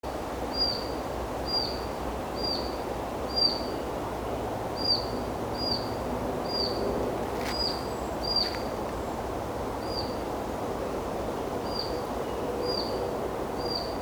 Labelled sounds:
Collared Flycatcher (Ficedula albicollis)
- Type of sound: alarm call
- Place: Botanicheskiy sad (near Cheboksary), Gorod Cheboksary, Chuvashia Republic, Russian Federation
- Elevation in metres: 180
- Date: 2023-07-06 10:30